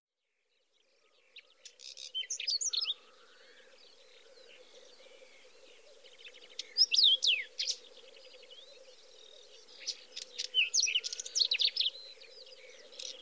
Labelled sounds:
Whinchat (Saxicola rubetra)
- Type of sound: song
- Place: Lihula Parish, Lääne maakond, Estonia
- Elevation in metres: 20
- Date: 2017-05-13 06:30